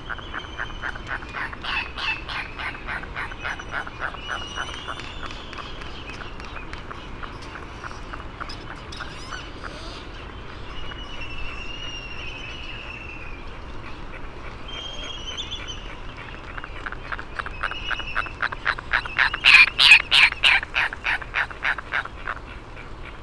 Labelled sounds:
White Tern (Gygis alba)
- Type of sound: call